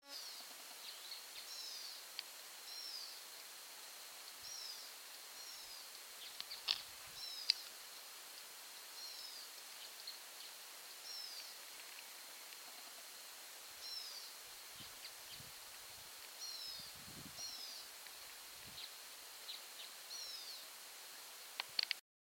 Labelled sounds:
Tropical Gnatcatcher (Polioptila plumbea)
- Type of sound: call
- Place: Barreiras, Bahia, Brazil
- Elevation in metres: 600
- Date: 2013-12-07 10:00